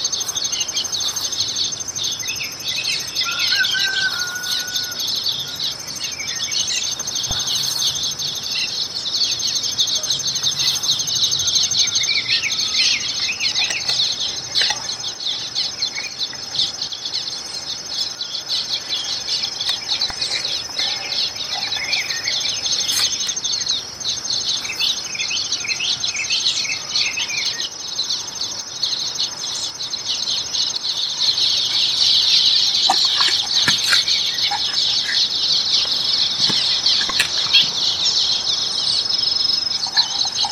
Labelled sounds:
Common Waxbill (Estrilda astrild)
- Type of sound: song